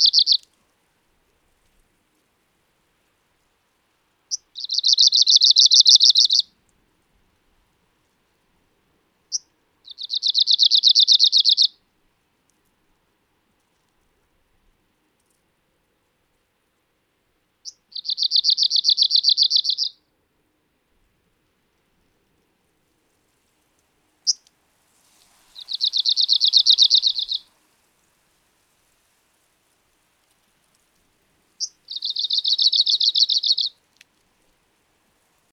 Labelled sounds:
Arctic Warbler (Phylloscopus borealis)